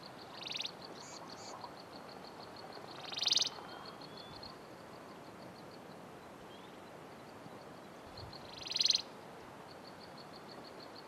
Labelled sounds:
Grey-backed Cisticola (Cisticola subruficapilla)
- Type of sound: call
- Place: Grahamstown, Western District, Eastern Cape, South Africa
- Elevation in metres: 600
- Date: 2017-10-01 11:30
- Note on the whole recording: Bird seen calling from a low shrub in spring in bushveld